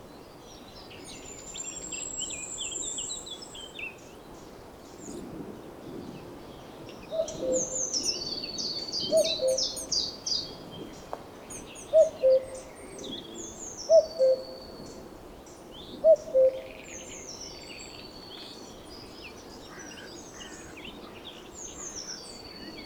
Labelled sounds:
Common Cuckoo (Cuculus canorus)
- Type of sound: song